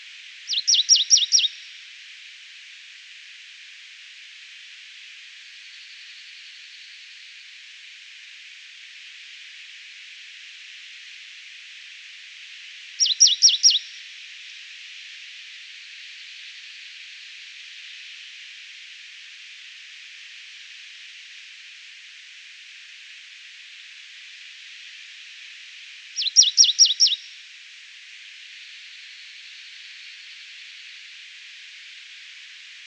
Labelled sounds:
Dusky Warbler (Phylloscopus fuscatus)
- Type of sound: song